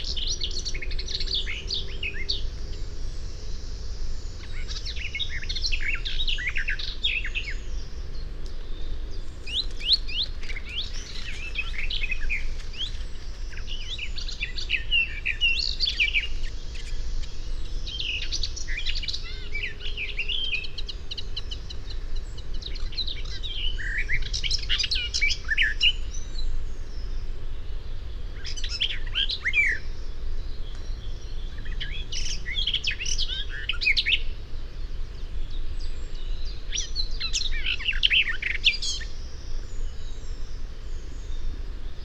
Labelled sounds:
Garden Warbler (Sylvia borin)
- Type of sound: song